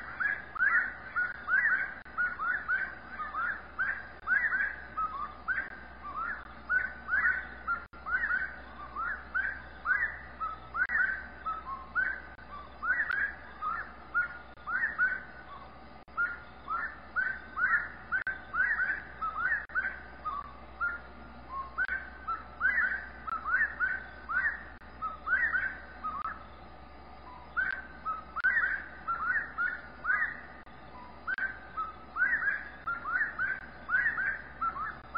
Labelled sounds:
Slaty-breasted Wood Rail (Aramides saracura)
- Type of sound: call